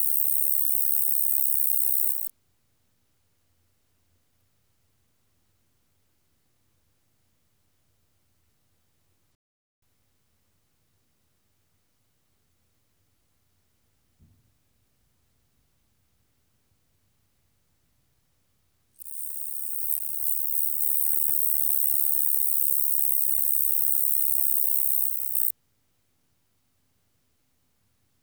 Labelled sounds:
Roesel’s Bush-cricket (Roeseliana roeselii)
- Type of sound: calling song